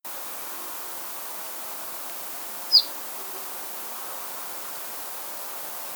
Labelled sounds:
Ortolan Bunting (Emberiza hortulana)
- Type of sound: call, flight call
- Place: Arnhem, Arnhem, Gelderland, Netherlands
- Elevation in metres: 10
- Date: 2019-09-22 06:36
- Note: best call out of 4. For all four calls: XC498832